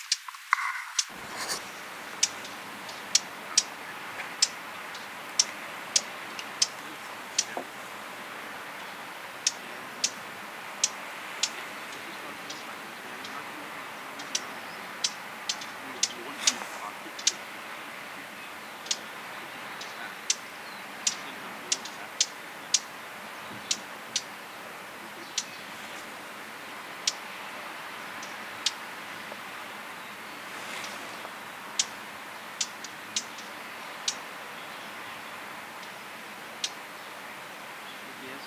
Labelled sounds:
Lesser Whitethroat (Curruca curruca)
- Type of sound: call